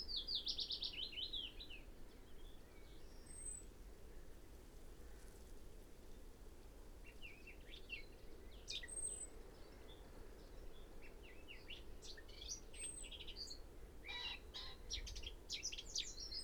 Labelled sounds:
Willow Warbler (Phylloscopus trochilus)
- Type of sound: song